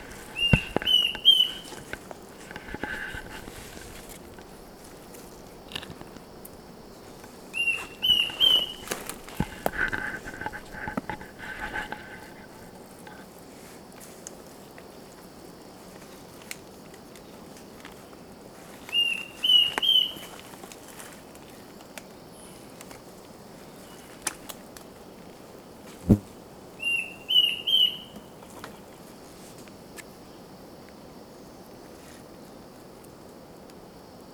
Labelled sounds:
Cundinamarca Antpitta (Grallaria kaestneri)
- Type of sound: song